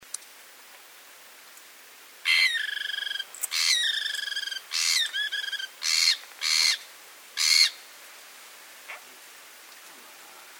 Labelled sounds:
Swainson's Flycatcher (Myiarchus swainsoni)
- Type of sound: call
- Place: PN Jau, State of Amazonas, Brazil
- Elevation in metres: 30
- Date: 2015-09-13 11:30
- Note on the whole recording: Response to playback from a bird perched about 2-5m up in tops of isolated flooded trees at edge of chavascal (short-stature igapo-like forest), and flying back and forth in response to playback. Simultaneously recorded by Bret Whitney. One bird coughed up either an insect "pellet" or a large seed as we observed it. All dark mandible noted, no obvious rufous in plumage, otherwise very like M. tuberculifer or M. ferox. No whistled notes given